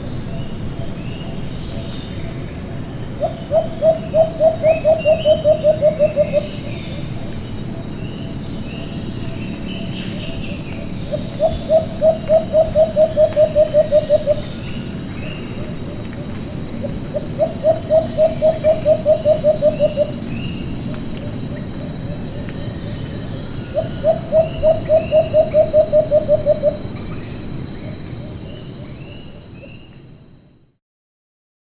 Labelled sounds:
White-eared Brown Dove (Phapitreron leucotis)
- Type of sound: song